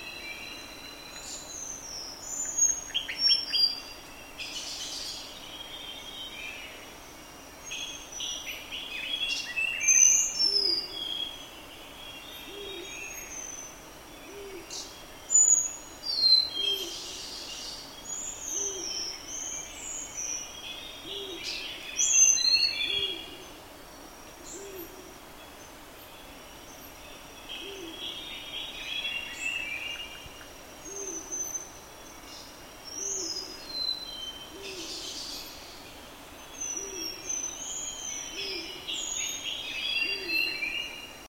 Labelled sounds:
White-throated Jungle Flycatcher (Vauriella albigularis)
- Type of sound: song